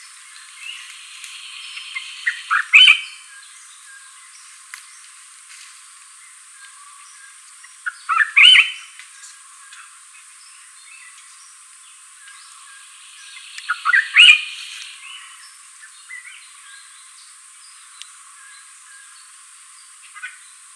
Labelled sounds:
Black-browed Greenbul (Arizelocichla fusciceps)
- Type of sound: song